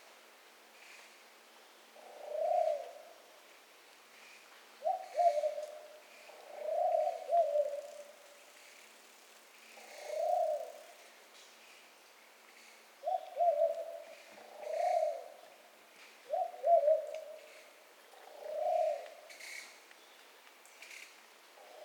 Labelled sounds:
Plumbeous Pigeon (Patagioenas plumbea)